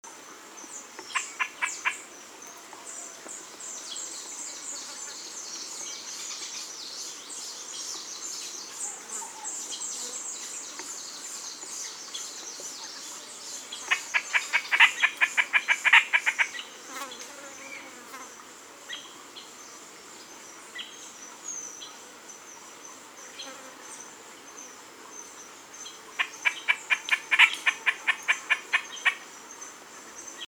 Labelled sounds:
Henna-capped Foliage-gleaner (Clibanornis rectirostris)
- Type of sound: song
- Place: Pirapora, MG. Córrego dos Ovos, Brazil
- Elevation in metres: 500
- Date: 2002-02-11 11:15
- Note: gallery woodland in caatinga